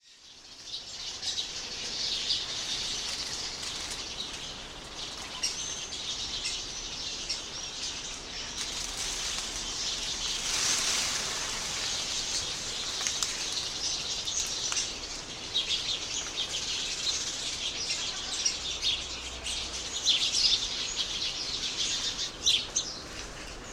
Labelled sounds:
House Sparrow (Passer domesticus)
- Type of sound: call
- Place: Vila Praia de Âncora, Caminha, Viana do Castelo, Portugal
- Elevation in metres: 150
- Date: 2023-07-08 21:16